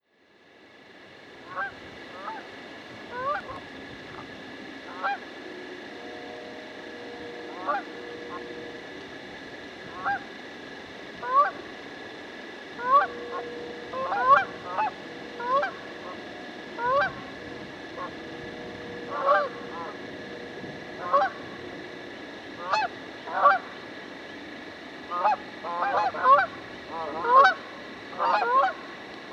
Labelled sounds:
Canada Goose (Branta canadensis)
- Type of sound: flight call
- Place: Midewin Tallgrass Prairie, Will County, Illinois, United States
- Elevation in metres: 190
- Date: 2017-10-17 19:00
- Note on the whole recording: I assume these are Canada and not Cackling, but not seen clearly enough to say for sure. Flock of 30-40 migrating individuals